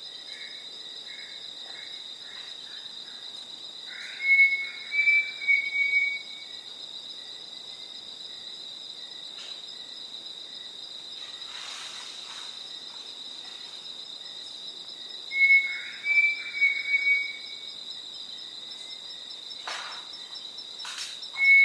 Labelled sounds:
Pavonine Cuckoo (Dromococcyx pavoninus)
- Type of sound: song